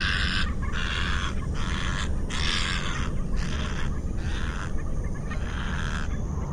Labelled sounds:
Little Blue Heron (Egretta caerulea)
- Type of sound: call, flight call
- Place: Minatitlan, refineria de SAnta Alejandrina, Veracruz, Mexico
- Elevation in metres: 40
- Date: 2015-12-01 17:00